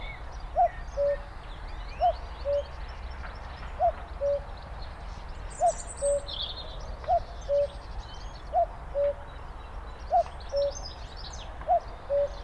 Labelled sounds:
Common Cuckoo (Cuculus canorus)
- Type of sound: song
- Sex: male
- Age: adult
- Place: Burmarsh Road (near West Hythe), Kent, England, United Kingdom
- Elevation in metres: 0
- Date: 2023-05-09 08:30